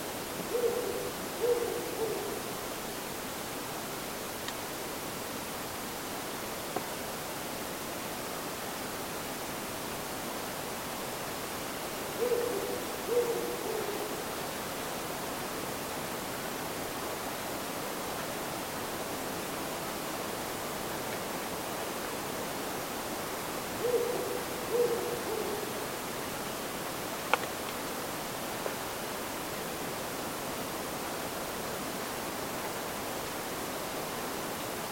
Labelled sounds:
African Wood Owl (Strix woodfordii)
- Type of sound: call
- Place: Dibililo camp, Mafwemiro forest, Mpwapwa, Dodoma Region, Tanzania
- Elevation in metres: 1972
- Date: 2019-06-10 03:25